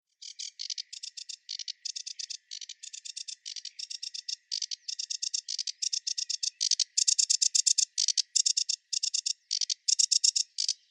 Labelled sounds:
Sedge Warbler (Acrocephalus schoenobaenus)